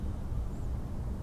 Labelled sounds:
Hawfinch (Coccothraustes coccothraustes)
- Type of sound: nocturnal flight call
- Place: Fléron, Liège, Wallonie, Belgium
- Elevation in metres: 200
- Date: 2022-03-28 01:32